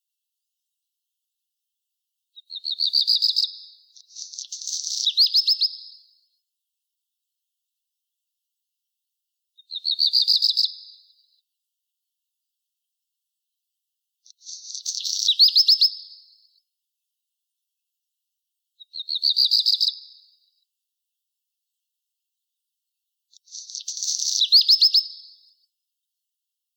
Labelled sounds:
Black Redstart (Phoenicurus ochruros)
- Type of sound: song